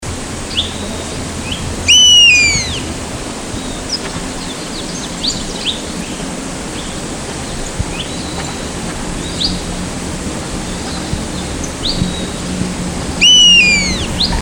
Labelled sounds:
Grey-lined Hawk (Buteo nitidus)
- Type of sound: call
- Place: Cueva Del Condor, Doradal, Antioquia, Colombia
- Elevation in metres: 600
- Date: 2007-11-17 09:30
- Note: Perched in the top of a tree in the border of a forest and pasture